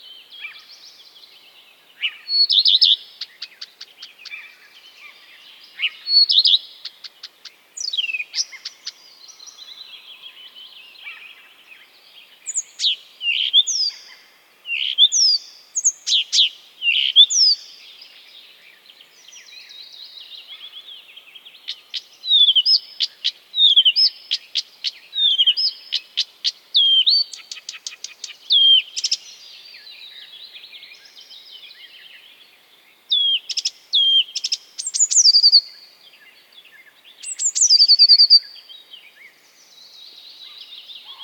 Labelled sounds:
Blyth's Reed Warbler (Acrocephalus dumetorum)
- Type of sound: song